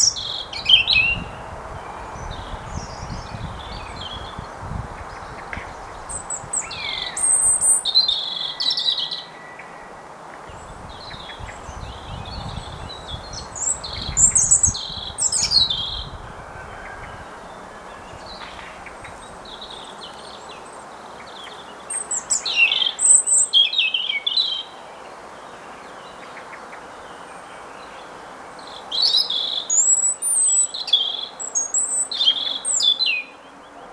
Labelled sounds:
European Robin (Erithacus rubecula)
- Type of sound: song